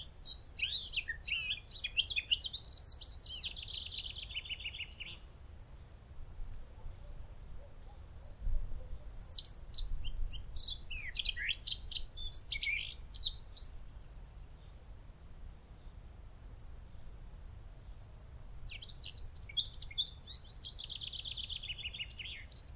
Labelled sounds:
Garden Warbler (Sylvia borin)
- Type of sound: song